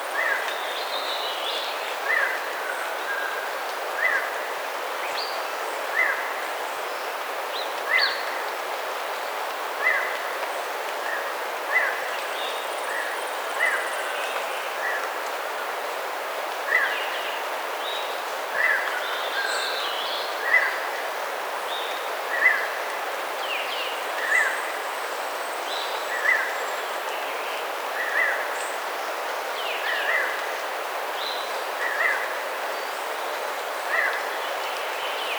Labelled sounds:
Hooded Tinamou (Nothocercus nigrocapillus)
- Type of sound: song
- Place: District of Leimebamba (near Leimebamba), Chachapoyas Province, San Martin, Peru
- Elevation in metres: 2900
- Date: 2023-11-29 08:00